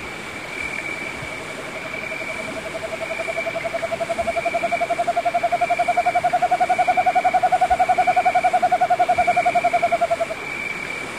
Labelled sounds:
Yungas Screech Owl (Megascops hoyi)
- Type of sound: song